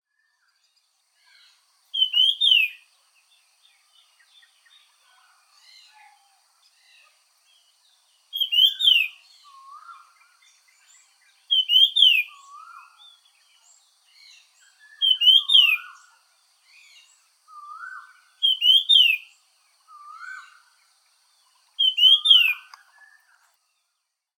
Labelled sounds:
Puff-throated Babbler (Pellorneum ruficeps)
- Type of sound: subsong
- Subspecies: acrum
- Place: Timah Tasoh Dam, Perlis, Malaysia
- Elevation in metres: 30
- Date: 2024-02-12 08:00